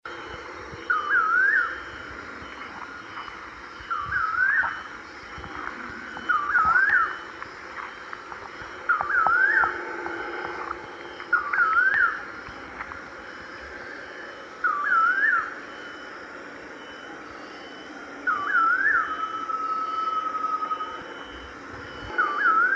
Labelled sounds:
Silky-tailed Nightjar (Antrostomus sericocaudatus)
- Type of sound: song
- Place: Parque Estadual Chandless, Santa Rosa do Purus, Acre, Brazil
- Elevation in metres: 260
- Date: 2008-08-03 6:24
- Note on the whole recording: DCB 622-3Ad